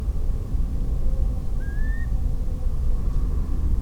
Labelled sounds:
Eurasian Curlew (Numenius arquata)
- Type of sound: nocturnal flight call
- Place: Neu Wulmstorf (Harburg, Niedersachsen), Germany
- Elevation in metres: 10
- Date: 2020-06-16 03:18